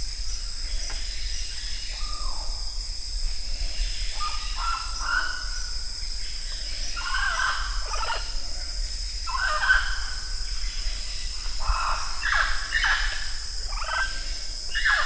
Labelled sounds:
Southern Mealy Amazon (Amazona farinosa)
- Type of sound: call?